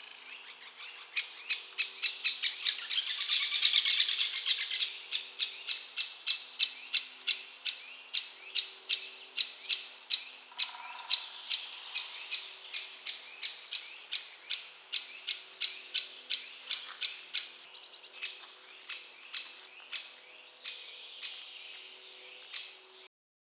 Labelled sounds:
Great Spotted Woodpecker (Dendrocopos major)